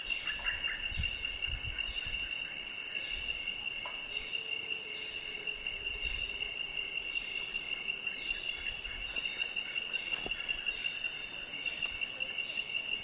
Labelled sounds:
Yellow-whiskered Greenbul (Eurillas latirostris)
- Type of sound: call
- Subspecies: congener
- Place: Kakum NP (walkway), Ghana
- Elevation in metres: 220
- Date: 2017-11-24 10:43